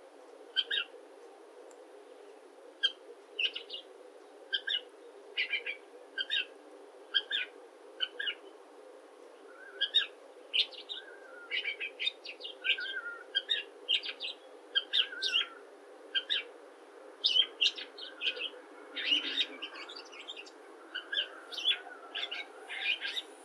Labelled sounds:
Amethyst Sunbird (Chalcomitra amethystina)
- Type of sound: dogs barking